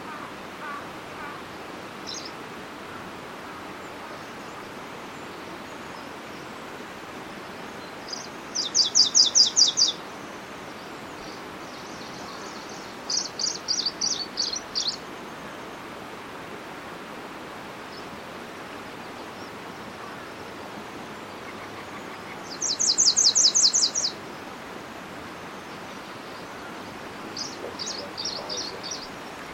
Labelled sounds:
Greenish Warbler (Phylloscopus trochiloides)
- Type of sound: song